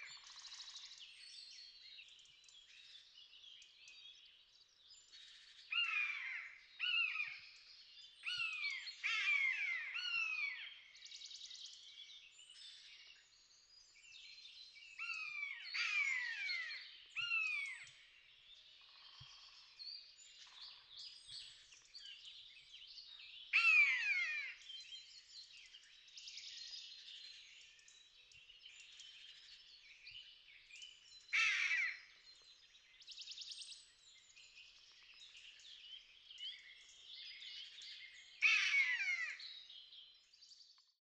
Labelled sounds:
Common Buzzard (Buteo buteo)